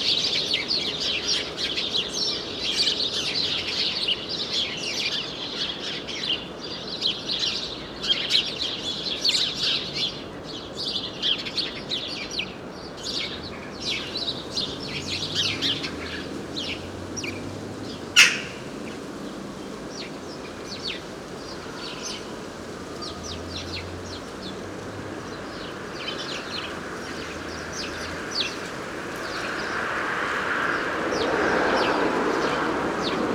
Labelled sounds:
House Sparrow (Passer domesticus)